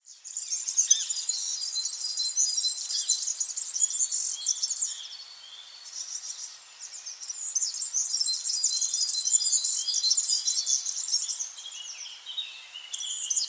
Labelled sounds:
European Serin (Serinus serinus)
- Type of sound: song
- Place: Handschuhsheimer Feld, (near Heidelberg), Baden-Württemberg, Germany
- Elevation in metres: 110
- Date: 2021-03-28 09:00